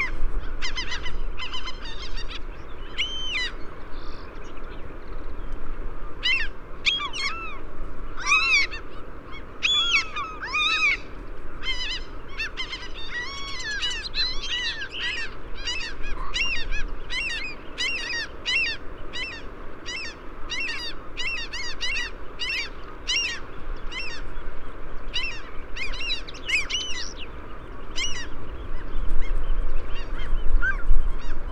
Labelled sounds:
Common Gull (Larus canus)
- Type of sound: call